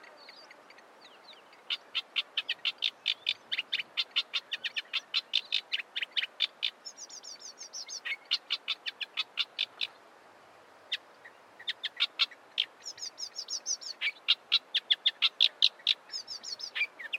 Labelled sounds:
African Reed Warbler (Acrocephalus baeticatus)
- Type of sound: song